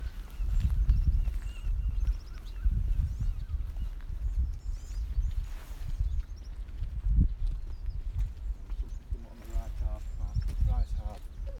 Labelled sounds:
European Serin (Serinus serinus)
- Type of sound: call, flight call
- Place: Lizard, Cornwall, England, United Kingdom
- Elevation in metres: 40
- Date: 2018-10-17 10:00